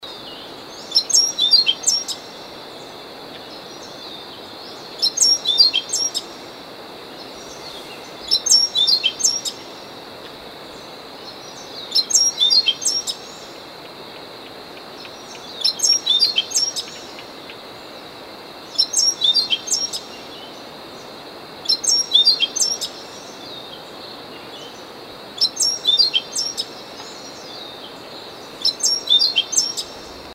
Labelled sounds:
Orange-billed Nightingale-Thrush (Catharus aurantiirostris)
- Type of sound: song
- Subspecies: costaricensis
- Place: El Pelicano Lodge, Perez Zeledon, Costa Rica
- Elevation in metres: 1200
- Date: 2012-07-07